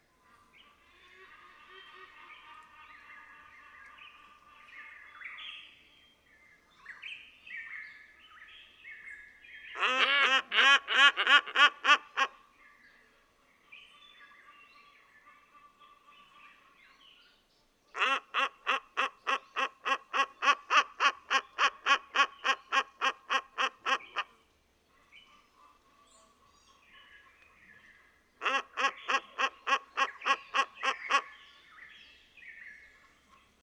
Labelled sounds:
Silvery-cheeked Hornbill (Bycanistes brevis)
- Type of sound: song